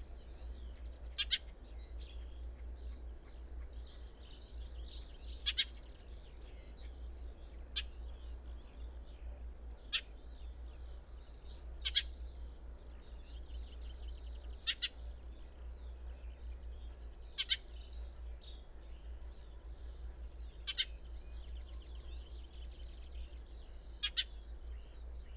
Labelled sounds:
Eurasian Tree Sparrow (Passer montanus)
- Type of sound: call